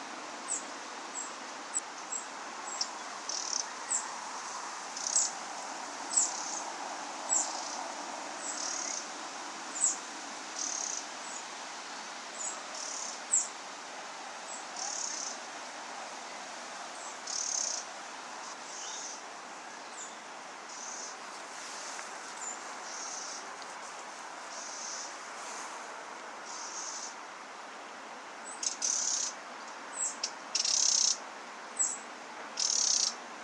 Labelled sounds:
Eurasian Wren (Troglodytes troglodytes)